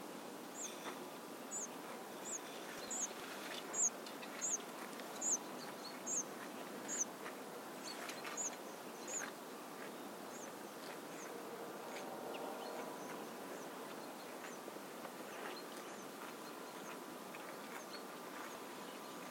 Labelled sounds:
Hawfinch (Coccothraustes coccothraustes)
- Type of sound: flight call
- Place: Zwevegem, West-Vlaanderen, Vlaanderen, Belgium
- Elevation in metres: 60
- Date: 2017-10-10 08:00